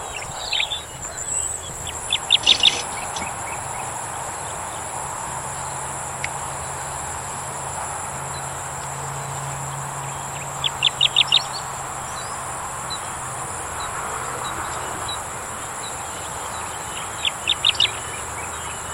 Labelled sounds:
Striated Grassbird (Megalurus palustris)
- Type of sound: call
- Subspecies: forbesi
- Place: Penampang Rice Paddies, Penampang, Sabah, Malaysia
- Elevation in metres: 10
- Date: 2013-08-13 16:00